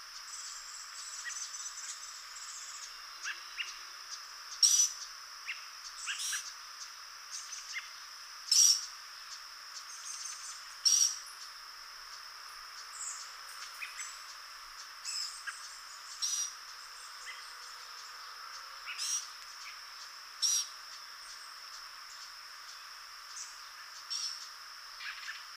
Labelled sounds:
Northern Mockingbird (Mimus polyglottos)